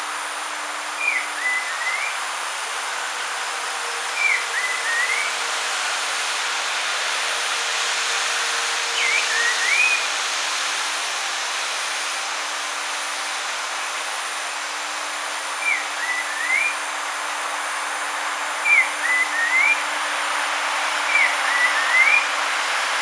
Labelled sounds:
Abbott's Babbler (Malacocincla abbotti)
- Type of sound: song
- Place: West Coast Park, Singapore
- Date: 2021-12-04 18:52